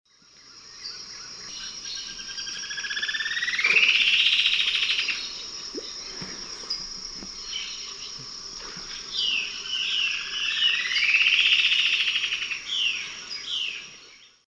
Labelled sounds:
Striped Woodcreeper (Xiphorhynchus obsoletus)
- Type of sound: song
- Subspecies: palliatus
- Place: Sucumbíos: 'La Selva Jungle Lodge', n bank Río Napo, Ecuador
- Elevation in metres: 220